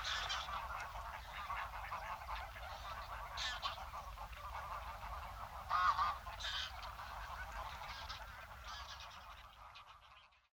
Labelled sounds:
Greylag Goose (Anser anser)